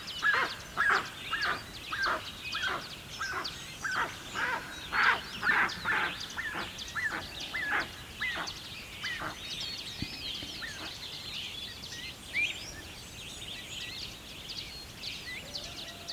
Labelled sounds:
Red-faced Guan (Penelope dabbenei)